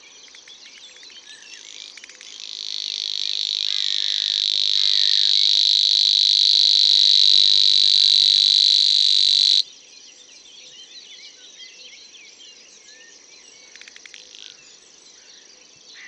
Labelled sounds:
Savi's Warbler (Locustella luscinioides)
- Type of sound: call, song
- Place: Gif-sur-Yvette, Essonne, Île-de-France, France
- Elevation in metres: 70
- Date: 2020-05-30 04:00